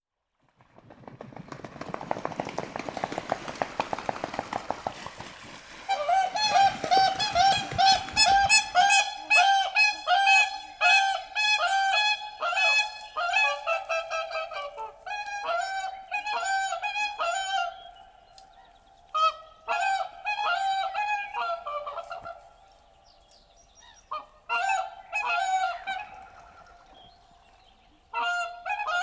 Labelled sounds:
Whooper Swan (Cygnus cygnus)
- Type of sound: call
- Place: Fårskäret, Nordmaling Municipality, Västerbottens län, Sweden
- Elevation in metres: 0
- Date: 2021-04-25 06:00
- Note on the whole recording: Whooper swans reacting to Red deer walking by close on the shore